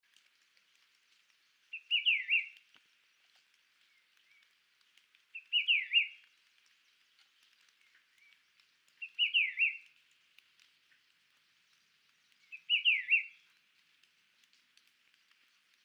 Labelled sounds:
Elliot's Laughingthrush (Trochalopteron elliotii)
- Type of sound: call
- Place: Hubei Province Shen Nongjia NR, China
- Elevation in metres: 2200
- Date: 2021-05-14 15:00